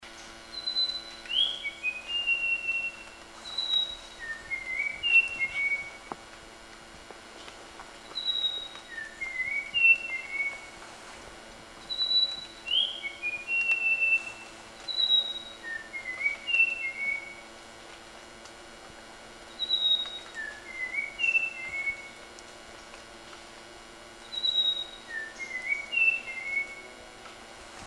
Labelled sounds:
Papuan Logrunner (Orthonyx novaeguineae)
- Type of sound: song
- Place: 'Ambua Lodge', Southern Highlands, Papua New Guinea
- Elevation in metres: 2300
- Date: 2009-08-03 16:50
- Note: I think it was the male singing - a pair foraging